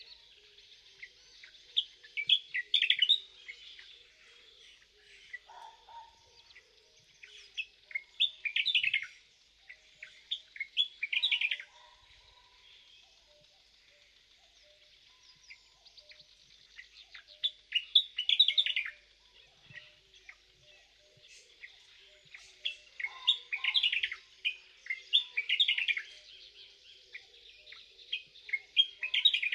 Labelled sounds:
Gray's Grasshopper Warbler (Helopsaltes fasciolatus)
- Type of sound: song